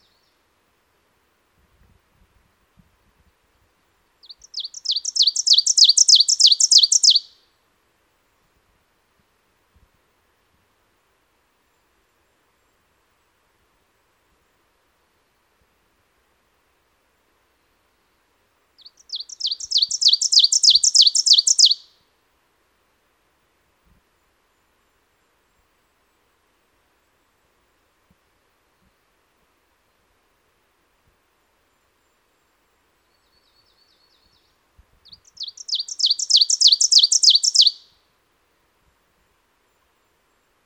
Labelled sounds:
Ovenbird (Seiurus aurocapilla)
- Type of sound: song